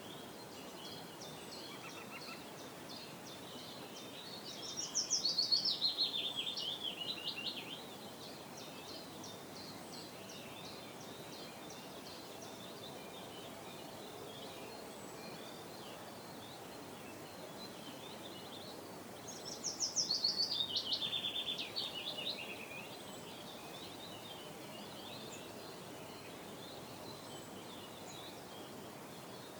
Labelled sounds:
Willow Warbler (Phylloscopus trochilus)
- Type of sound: song